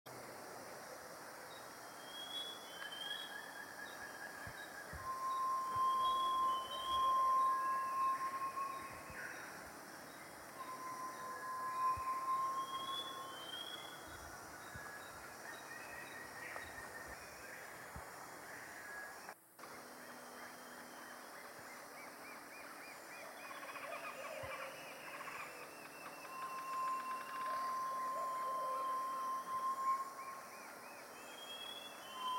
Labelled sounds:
White-throated Tinamou (Tinamus guttatus)
- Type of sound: song
- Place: Rio Teles Pires, Parque Nacional do Juruena, Apiacás, Mato Grosso, Brazil
- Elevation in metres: 125
- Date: 2008-03-07 8:10
- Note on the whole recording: DCB 614-7i